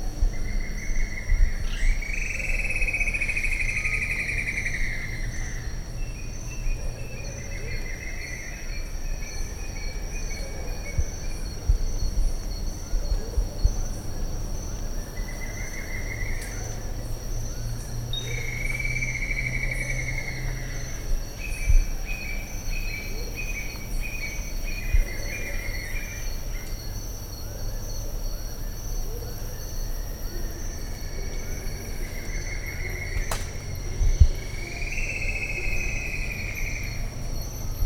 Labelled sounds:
Cinnamon-throated Woodcreeper (Dendrexetastes rufigula)
- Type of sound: dawn song